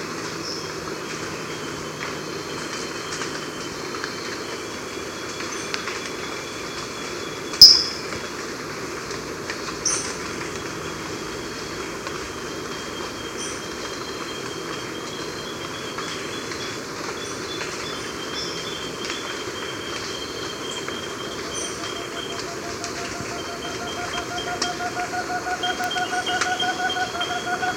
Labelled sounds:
Rufescent Screech Owl (Megascops ingens)
- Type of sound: song